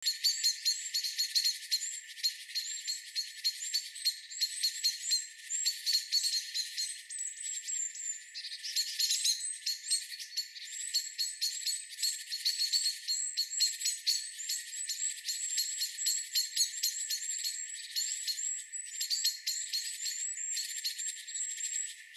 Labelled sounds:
Common Blackbird (Turdus merula)
- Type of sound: alarm call
- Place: Vanhankaupunginlahti, Helsinki, Uusimaa, Finland
- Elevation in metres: 10
- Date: 2015-10-15 13:31